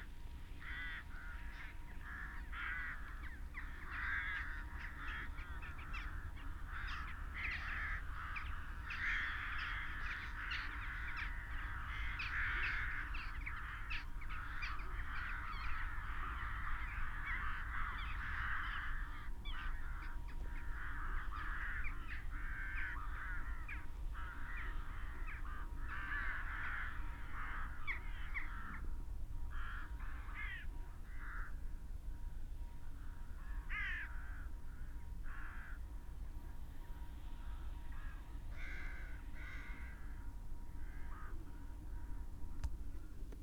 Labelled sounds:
Rook (Corvus frugilegus)